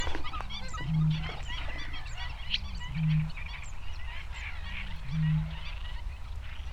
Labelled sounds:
Eurasian Bittern (Botaurus stellaris)
- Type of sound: song
- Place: Mas cacharel, Saintes-Maries-de-la-Mer, Bouches-du-Rhone, Provence-Alpes-Côte d'Azur, France
- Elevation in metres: 0
- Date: 2023-04-27 08:00